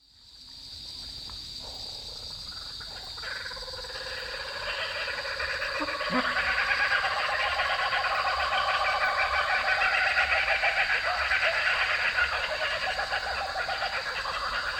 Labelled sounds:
Laughing Kookaburra (Dacelo novaeguineae)
- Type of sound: song
- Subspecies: minor
- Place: Artemis Station, Queensland, Australia
- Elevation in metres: 110
- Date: 2018-08-27 19:00
- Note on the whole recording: Several birds singing after sundown